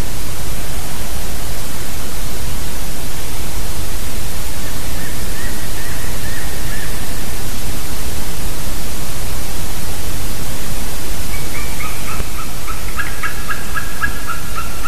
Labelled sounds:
White-tailed Eagle (Haliaeetus albicilla)